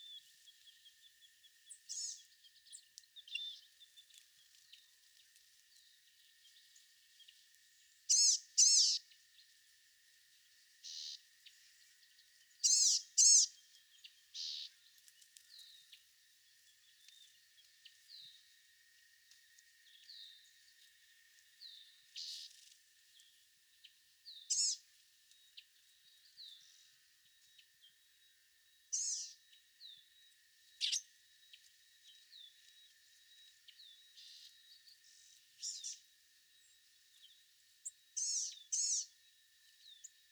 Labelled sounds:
Blue-grey Gnatcatcher (Polioptila caerulea)
- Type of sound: subsong